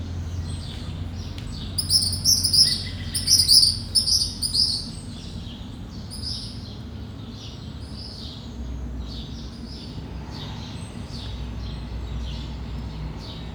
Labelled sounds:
Grey Kingbird (Tyrannus dominicensis)